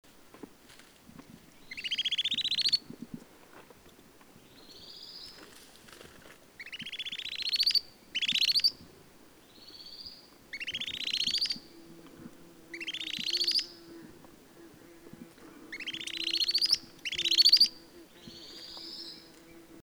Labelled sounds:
White-chinned Thistletail (Asthenes fuliginosa)
- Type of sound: song
- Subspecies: plengei
- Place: trail from Cueva Blanca to Santa Barbara, PN Yanachaga-Chemillen, Pasco, Peru
- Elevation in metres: 3450
- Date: 2010-08-17 16:40